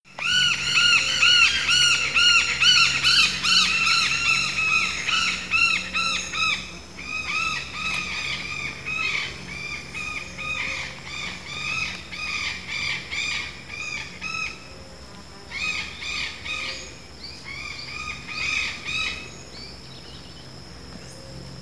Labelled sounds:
Red-bellied Macaw (Orthopsittaca manilatus)
- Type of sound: flight call
- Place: Puerto López, Meta, Colombia
- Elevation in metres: 200
- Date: 2019-02-06 07:20